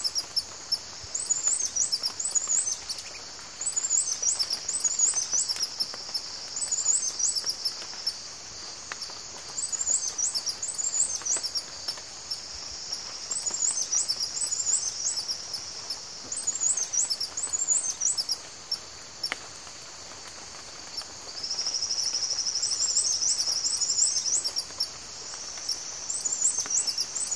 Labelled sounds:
Straight-billed Hermit (Phaethornis bourcieri)
- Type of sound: song